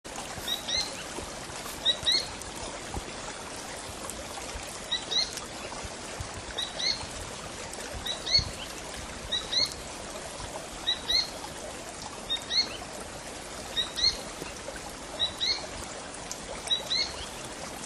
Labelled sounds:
Azara's Spinetail (Synallaxis azarae)
- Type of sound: Call
- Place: Pillahuata, Manu Road, Peru
- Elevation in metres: 2730
- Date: 2006-04-27 8:05